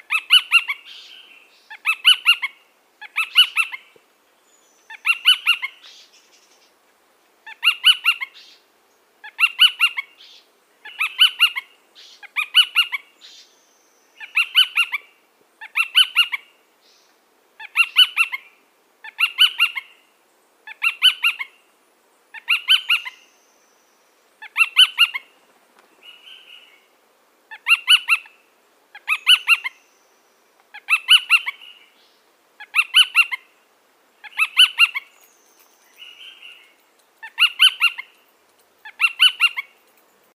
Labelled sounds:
Caracas Tapaculo (Scytalopus caracae)
- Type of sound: song